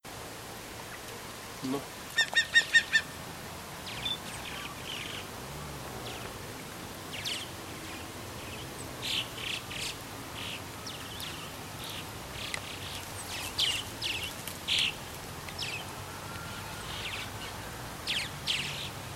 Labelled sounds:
Black-chested Buzzard-Eagle (Geranoaetus melanoleucus)
- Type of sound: song
- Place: Morro São João, Porto Nacional, Tocantins, Brazil
- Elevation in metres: 600
- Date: 2013-10-08 17:30